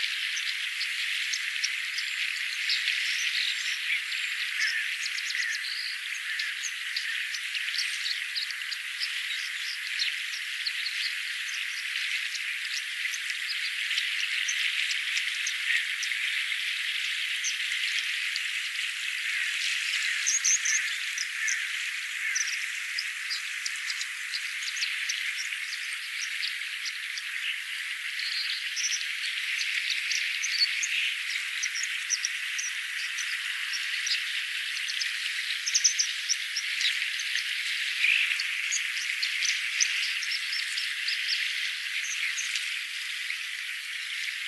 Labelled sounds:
White-throated Dipper (Cinclus cinclus)
- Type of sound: song